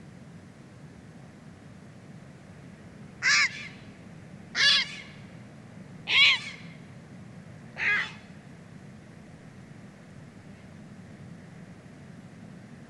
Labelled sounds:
Grey Heron (Ardea cinerea)
- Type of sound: nocturnal flight call
- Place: Barleycove, County Cork, Ireland
- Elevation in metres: 0
- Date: 2022-07-28 02:00